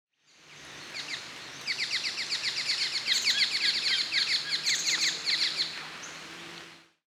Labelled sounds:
White-cheeked Honeyeater (Phylidonyris niger)
- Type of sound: call
- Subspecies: niger
- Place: Ravenshoe District, Queensland, Australia
- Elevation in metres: 1000
- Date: 2020-01-20 08:00